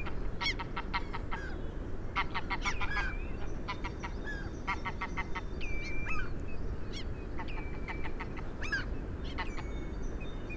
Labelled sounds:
Greylag Goose (Anser anser)
- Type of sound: call